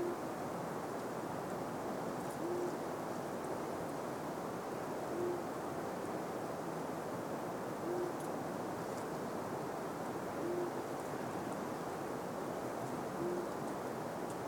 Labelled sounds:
Long-eared Owl (Asio otus)
- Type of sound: song